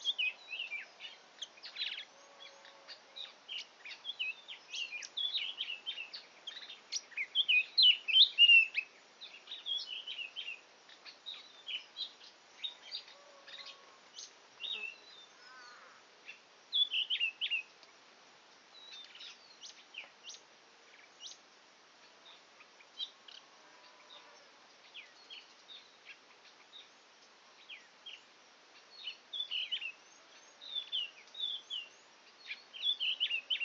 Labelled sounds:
White-browed Scrub Robin (Cercotrichas leucophrys)